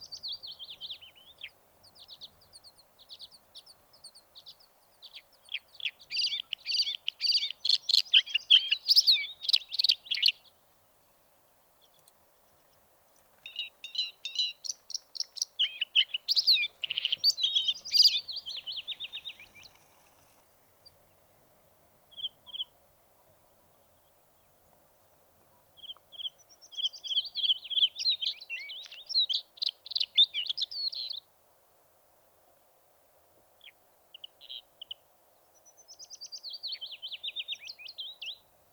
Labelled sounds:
Bluethroat (Luscinia svecica)
- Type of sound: song